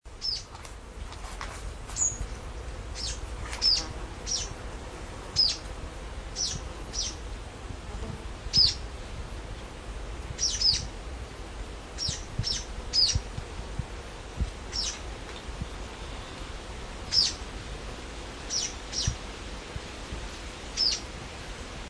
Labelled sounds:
Rufous-tailed Antbird (Drymophila genei)
- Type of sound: alarm call
- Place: Itatiaia National Park - highlands, Brazil
- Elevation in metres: 2000
- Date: 2007-03-08 13:00